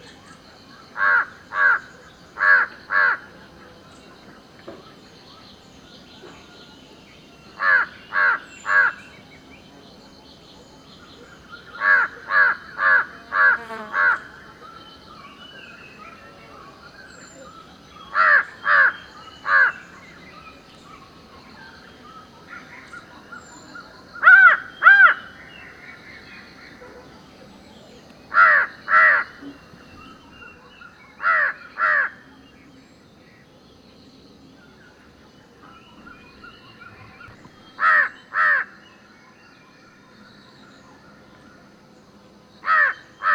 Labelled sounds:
Large-billed Crow (Corvus macrorhynchos)
- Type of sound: call